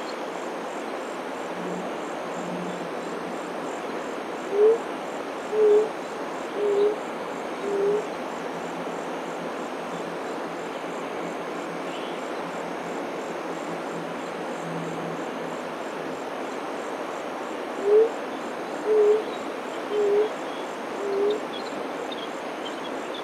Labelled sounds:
Black-billed Coucal (Centropus bernsteini)
- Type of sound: song